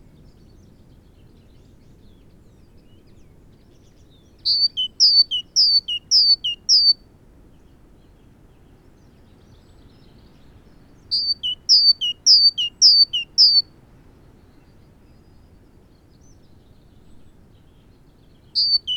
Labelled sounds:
Great Tit (Parus major)
- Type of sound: song